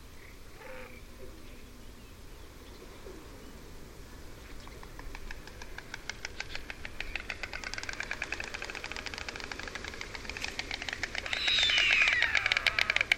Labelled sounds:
White Stork (Ciconia ciconia)
- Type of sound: begging call